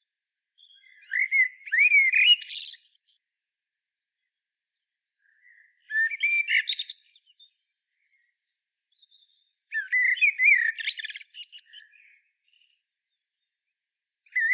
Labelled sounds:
Common Blackbird (Turdus merula)
- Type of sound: song